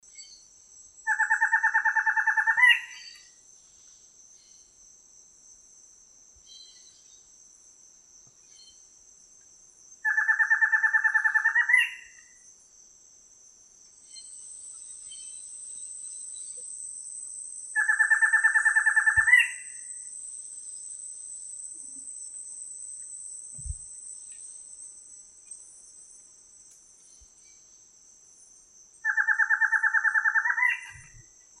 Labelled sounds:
Black-crowned Antshrike (Thamnophilus atrinucha)
- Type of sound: song
- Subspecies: atrinucha
- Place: El Paujil Bird Reserve, Dept of Boyaca & Santander, Colombia
- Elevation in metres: 300
- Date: 2011-11-05
- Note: filter, usefull for playback